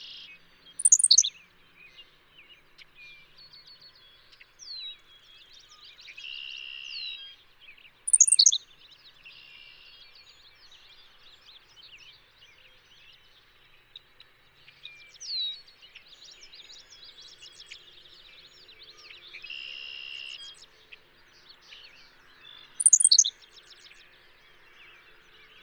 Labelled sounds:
Henslow's Sparrow (Centronyx henslowii)
- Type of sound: song